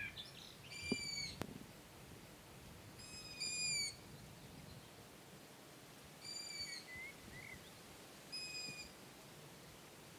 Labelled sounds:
Long-eared Owl (Asio otus)
- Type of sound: begging call